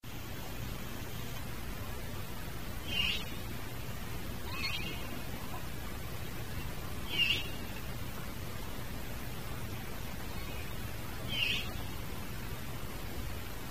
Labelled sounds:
Great Horned Owl (Bubo virginianus)
- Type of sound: call
- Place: Greater Vancouver A (near Delta), Greater Vancouver, British Columbia, Canada
- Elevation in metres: 60
- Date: 2019-07-15 01:30